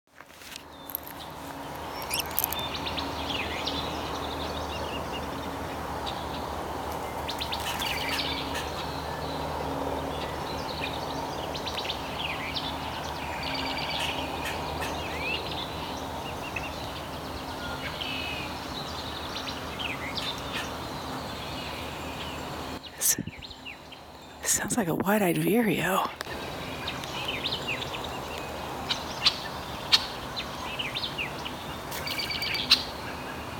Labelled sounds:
White-eyed Vireo (Vireo griseus)
- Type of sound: song
- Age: adult
- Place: Crane Hollow Rd and Ponds, Boulder Cty, Colorado, United States
- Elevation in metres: 1600
- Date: 2020-06-05 8:04
- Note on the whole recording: natural vocalization from unseen bird in dense bush by weedy field and pond